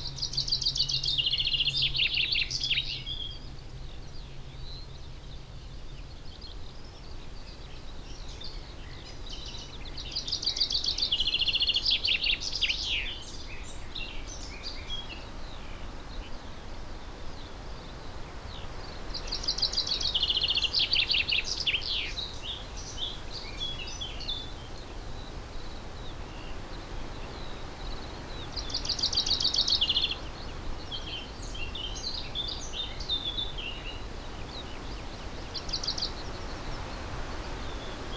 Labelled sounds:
Common Chaffinch (Fringilla coelebs)
- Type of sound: song